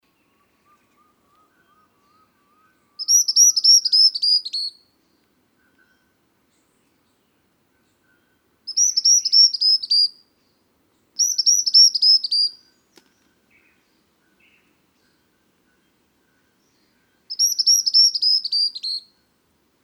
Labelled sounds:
Squamate Antbird (Myrmoderus squamosus)
- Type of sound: song
- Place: Reserva Volta Velha, Itapoá, SC, Brazil
- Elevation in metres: 10
- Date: 2002-08-30 08:38